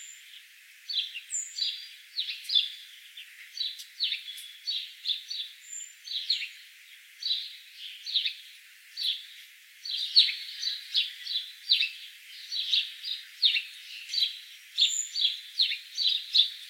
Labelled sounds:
House Sparrow (Passer domesticus)
- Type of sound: call